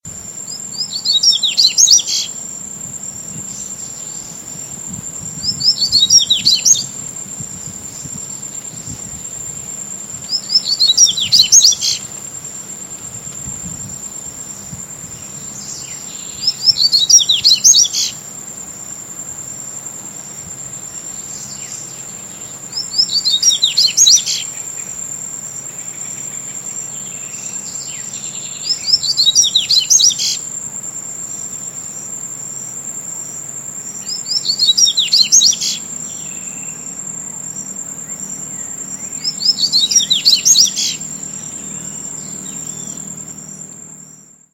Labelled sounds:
Yellow-bellied Seedeater (Sporophila nigricollis)
- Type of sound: song
- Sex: male
- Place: Comandatuba Island, Una, Bahia, Brazil
- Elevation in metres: 0
- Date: 2013-01-31 09:00